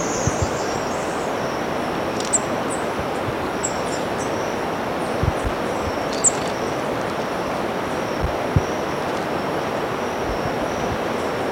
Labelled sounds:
Saffron-crowned Tanager (Tangara xanthocephala)
- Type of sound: call